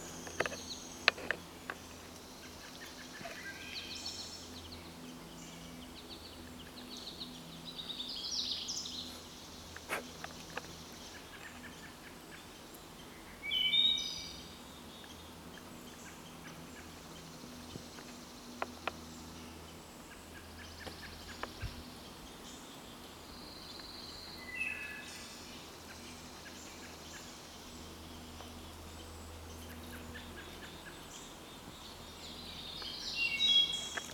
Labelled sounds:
Canada Warbler (Cardellina canadensis)
- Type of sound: song